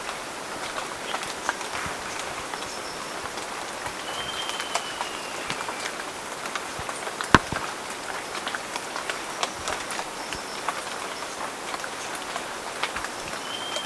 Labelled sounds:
Slaty-crowned Antpitta (Grallaricula nana)
- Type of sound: song
- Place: Cord. Kutukú, Patuca, Morona-Santiago, Ecuador
- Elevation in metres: 2100
- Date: 2017-09-16 12:55
- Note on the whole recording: Bosque montano de dosel de hasta 15 m. de altura, dominado por Chusquea sp. Se observó un individuo moviéndose con saltos entre ramas bajas y el suelo. Sonido amplificado